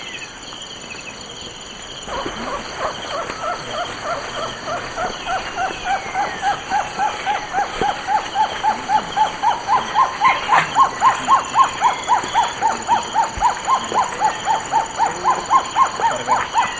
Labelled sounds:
Speckled Boobook (Ninox punctulata)
- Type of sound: song
- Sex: male
- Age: adult
- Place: Bogani Nani Wartabone National Park, Sulawesi, Indonesia
- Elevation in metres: 360
- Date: 2016-08-03 19:00